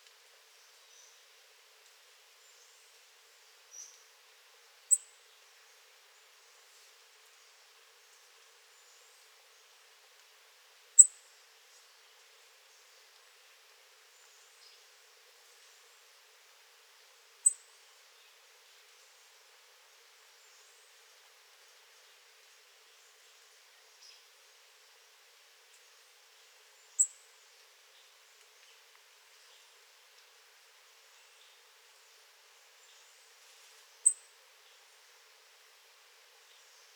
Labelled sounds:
Fiery-throated Fruiteater (Pipreola chlorolepidota)
- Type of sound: call